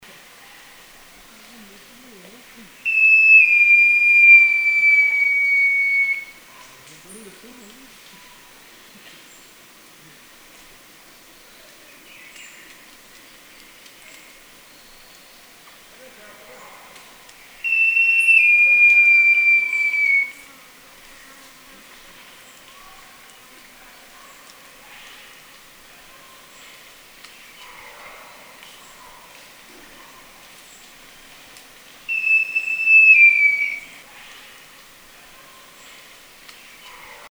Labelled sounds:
Great Jacamar (Jacamerops aureus)
- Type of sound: canto
- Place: Parque Zoobotânico - Carajás, Parauapebas-PA, Pará, Brazil
- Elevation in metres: 650
- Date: 2017-04-03 16:25
- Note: remarks:Macho adulto; habitat:Amazônia - Centro Xingu; recorder:Sony PCM-M10; microphone:Sennheiser ME-066; volume setting:6.; weather:Nublado